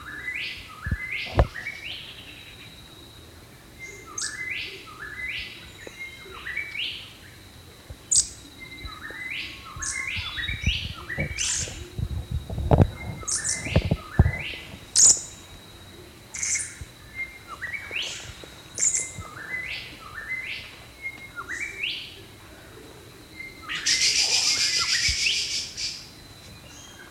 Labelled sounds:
Collared Lory (Vini solitaria)
- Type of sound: call
- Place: Mt Des Voeux Rd., Taveuni, Fiji
- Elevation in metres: 500
- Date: 2009-07-21